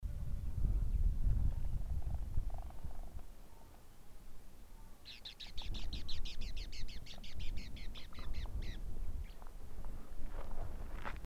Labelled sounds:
Rusty-vented Canastero (Asthenes dorbignyi)
- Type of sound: song
- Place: Rio Seco, Yavi, Jujuy, Argentina
- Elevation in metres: 3500
- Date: 2012-02-14 12:00